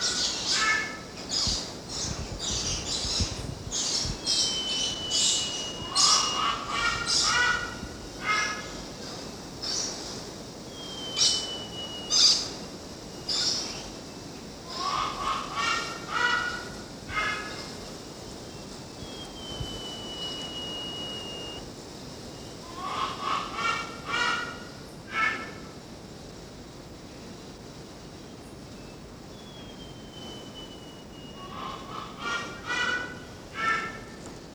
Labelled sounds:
Black-billed Brushturkey (Talegalla fuscirostris)
- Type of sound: song